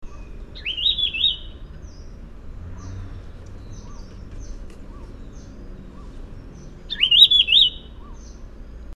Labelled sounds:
Naga Wren-Babbler (Spelaeornis chocolatinus)
- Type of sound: song
- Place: Khonoma Village, Nagaland, India
- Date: 2005-12-28
- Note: first ever recording of 'Naga Wren Babbler'!